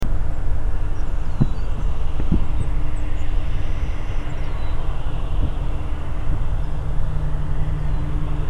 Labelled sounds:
Red-winged Blackbird (Agelaius phoeniceus)
- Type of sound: call
- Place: Wood Buffalo (near Fort McMurray), Division No. 16, Alberta, Canada
- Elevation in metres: 260
- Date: 2013-06-26 05:00